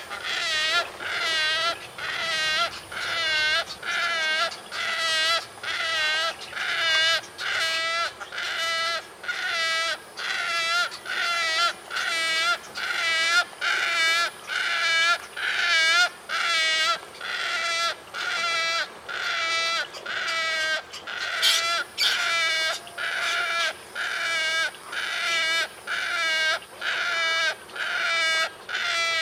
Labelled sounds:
Wood Stork (Mycteria americana)
- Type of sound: begging call
- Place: Wakodahatchee Wetlands, Palm Beach County, Florida, United States
- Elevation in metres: 10
- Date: 2014-07-11 15:09